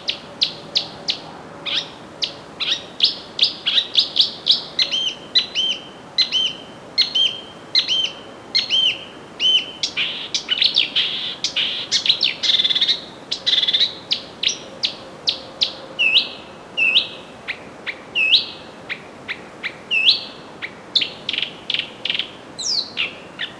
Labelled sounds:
Marsh Warbler (Acrocephalus palustris)
- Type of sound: song